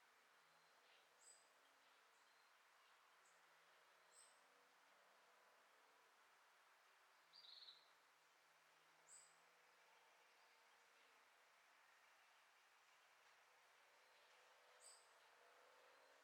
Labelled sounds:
Tropical Kingbird (Tyrannus melancholicus)
- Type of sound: Dawn song